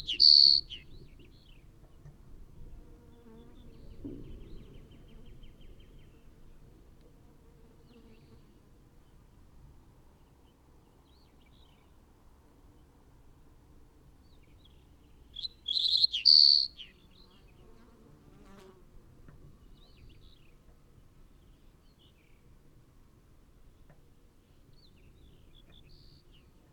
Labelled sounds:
Cinereous Bunting (Emberiza cineracea)
- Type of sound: song